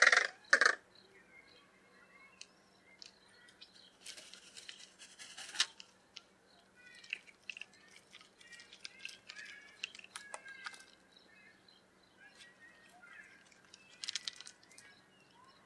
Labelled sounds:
Hooded Crow (Corvus cornix)
- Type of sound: subsong